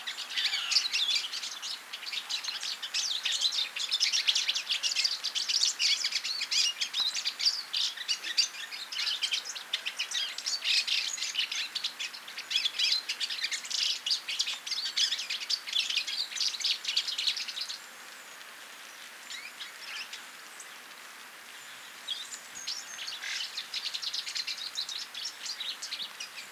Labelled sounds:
Black-chinned Siskin (Spinus barbatus)